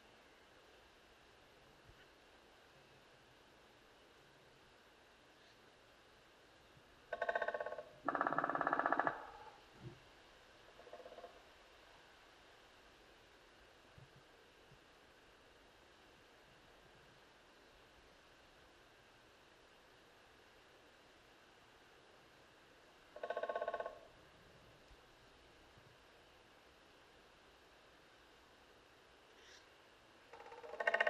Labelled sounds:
Acorn Woodpecker (Melanerpes formicivorus)